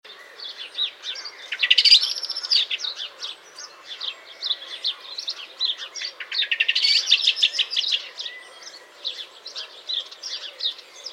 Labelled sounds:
Common Blackbird (Turdus merula)
- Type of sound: call, excitement call
- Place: Belgium Geel, Antwerpen, Vlaanderen, Belgium
- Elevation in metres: 20
- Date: 2020-05-03 18:40